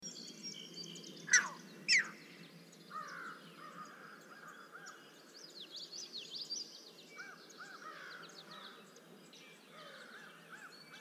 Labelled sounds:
Green Heron (Butorides virescens)
- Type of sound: call
- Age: adult, juvenile
- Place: Lancy Brook Wetlands Brookline / Mason, Hillsborough County, New Hampshire, United States
- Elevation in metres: 110
- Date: 2019-07-21 09:30